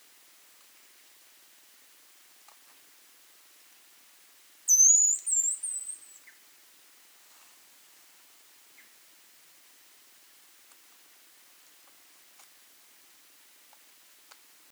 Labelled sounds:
Spot-crowned Woodcreeper (Lepidocolaptes affinis)
- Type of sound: call, song
- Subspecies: affinis
- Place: Cerro San Felipe, Oaxaca, Mexico
- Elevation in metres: 2900
- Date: 2015-01-29 17:30
- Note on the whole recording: Rattle call and song in response to playback (of XC97459) from a bird (same as in XC212645) perched about 10m up in pine-doug fir-oak forest